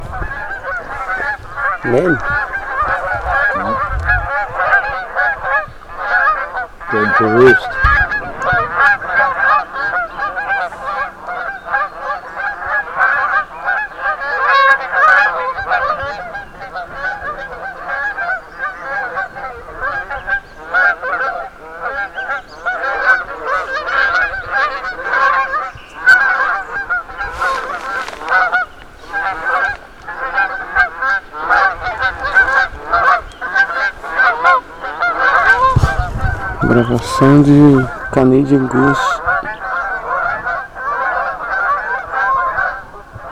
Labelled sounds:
Canada Goose (Branta canadensis)
- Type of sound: flight call
- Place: Grimeton, Varberg, Hallands län, Sweden
- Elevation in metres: 100
- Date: 2017-06-04 20:00